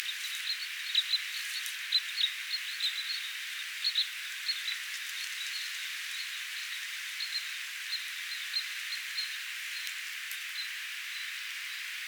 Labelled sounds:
Red Crossbill (Loxia curvirostra)
- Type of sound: call
- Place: Baikal Ringing Station, Tankhoy, Irkutsk, Russian Federation
- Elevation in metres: 440
- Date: 2018-06-06 08:36